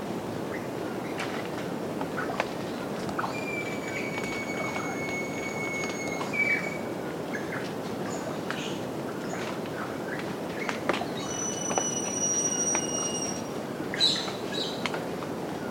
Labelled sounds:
Red-bellied Grackle (Hypopyrrhus pyrohypogaster)